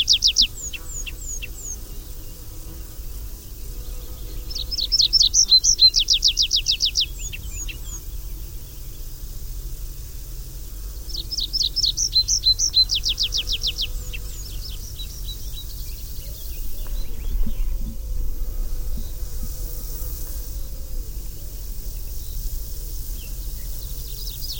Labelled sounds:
Tree Pipit (Anthus trivialis)
- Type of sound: song